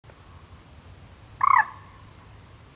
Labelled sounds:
Common Moorhen (Gallinula chloropus)
- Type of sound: call
- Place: Pataias, Alcobaça, Leiria, Portugal
- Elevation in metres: 120
- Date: 2019-01-01 12:30